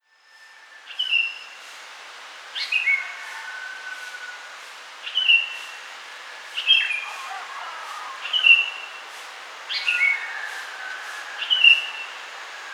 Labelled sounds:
Sooty-headed Bulbul (Pycnonotus aurigaster)
- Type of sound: song
- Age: adult
- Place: Sulawesi: Tangkoko lowlands, Indonesia
- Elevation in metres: 20
- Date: 2023-07-25 05:25
- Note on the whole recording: Very common in towns and agriculture. Here I set the microphone out on the patio as I gathered my gear inside